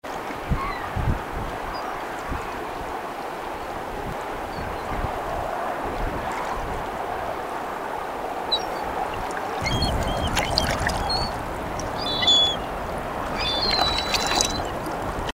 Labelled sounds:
Ring-billed Gull (Larus delawarensis)
- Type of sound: call
- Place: Fort Loudon Dam, Lenoir City, Tn, United States
- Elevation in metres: 100
- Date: 2011-02-06
- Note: A group of about 150 + gulls foraging around the outflow of the dam